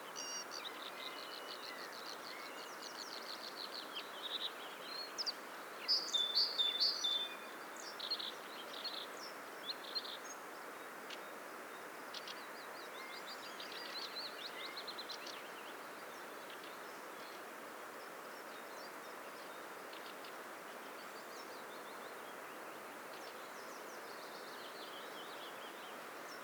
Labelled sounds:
Bluethroat (Luscinia svecica)
- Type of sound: song